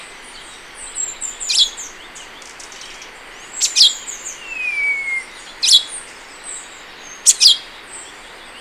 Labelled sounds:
Lemon-rumped Tanager (Ramphocelus icteronotus)
- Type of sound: song
- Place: Mindo (near San Carlos), Cantón San Miguel de Los Bancos, Pichincha, Ecuador
- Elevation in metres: 1300
- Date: 2023-11-15 06:11